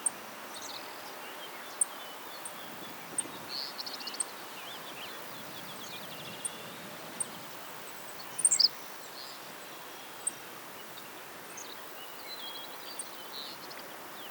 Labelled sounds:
Henslow's Sparrow (Centronyx henslowii)